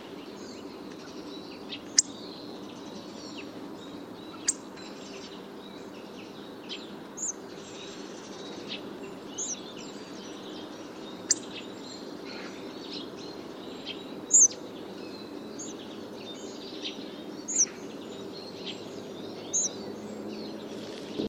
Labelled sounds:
Hawfinch (Coccothraustes coccothraustes)
- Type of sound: call